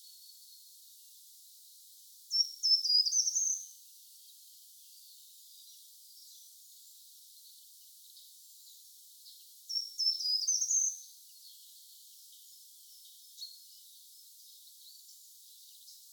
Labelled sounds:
Short-toed Treecreeper (Certhia brachydactyla)
- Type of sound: song
- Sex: male
- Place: Buros, Pyrénées-Atlantiques, Nouvelle-Aquitaine, France
- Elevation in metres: 200
- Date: 2016-03-13 16:30